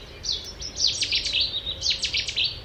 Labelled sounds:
Cetti's Warbler (Cettia cetti)
- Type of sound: song
- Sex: male
- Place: Leiden, Leiden, Zuid-Holland, Netherlands
- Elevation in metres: 0
- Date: 2020-05-20 09:37